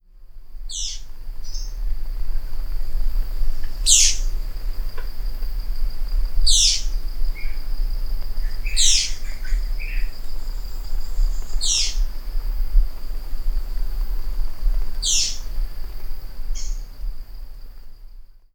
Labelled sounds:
Star-throated Antwren (Rhopias gularis)
- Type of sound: call
- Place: Praia Grande, Praia Grande, Santa Catarina, Brazil
- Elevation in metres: 600
- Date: 2016-03-07 08:55
- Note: ID 100% certain; filter: noise reduction and amplify (+7.0 dB); mountain forest; 2m from mic. Recorded with ZOOM H5n and Sennheiser ME66 shotgun mic